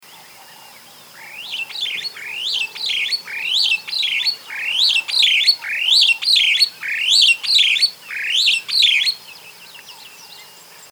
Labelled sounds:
Superb Starling (Lamprotornis superbus)
- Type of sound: song
- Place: Ndutu Safari Lodge, Ngorongoro, Arusha Region, Tanzania
- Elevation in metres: 1600
- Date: 2017-11-12 08:35